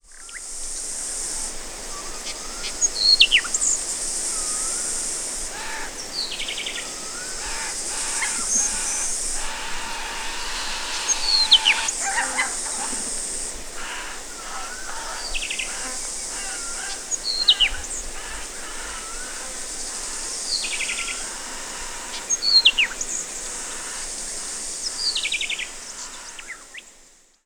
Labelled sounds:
Brown Thornbill (Acanthiza pusilla)
- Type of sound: song
- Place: Eugowra, Forbes Shire Council, New South Wales, Australia
- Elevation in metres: 320
- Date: 2012-12-29 07:30